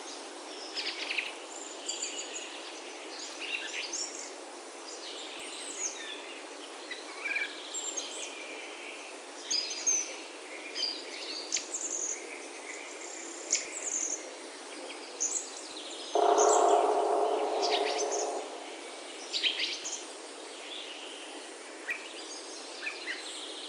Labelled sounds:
Black Woodpecker (Dryocopus martius)
- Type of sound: drumming